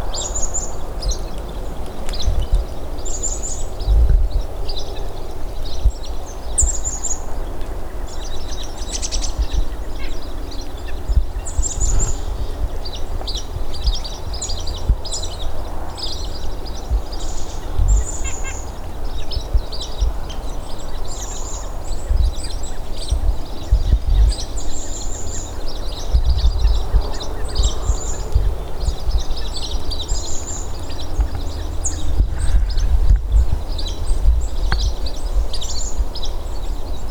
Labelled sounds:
American Tree Sparrow (Spizelloides arborea)